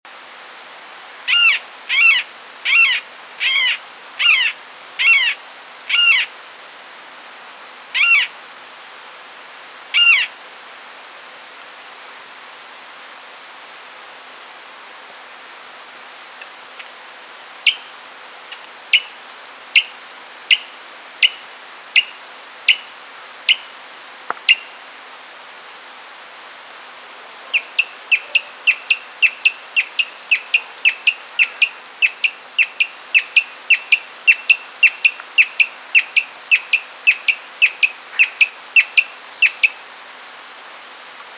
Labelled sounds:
Marsh Antwren (Formicivora acutirostris)
- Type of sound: song
- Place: Balneário Pontal, Itapoá, SC, Brazil
- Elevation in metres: 3
- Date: 2008-05-24